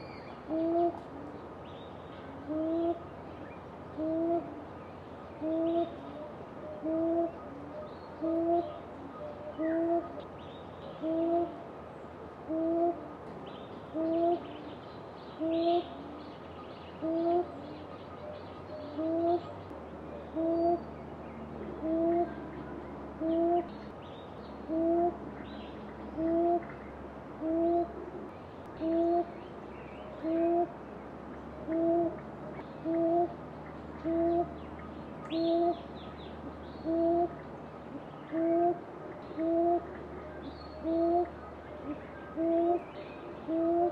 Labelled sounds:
Lemon Dove (Columba larvata)
- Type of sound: call
- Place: Port Alfred, Western District, Eastern Cape, South Africa
- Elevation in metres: 70
- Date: 2019-05-13 10:30
- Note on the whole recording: Lemon Dove seen and heard calling from the middle of a tree in very thick trees near a running stream in late autumn